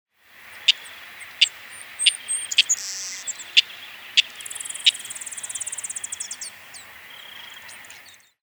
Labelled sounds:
Savannah Sparrow (Passerculus sandwichensis)
- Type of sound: call, song
- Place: Tijuana Slough NWR, trail from south end of 5th street, Imperial Beach, California, United States
- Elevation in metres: 0
- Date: 2012-03-23 10:05
- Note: in estuary, presumed beldingi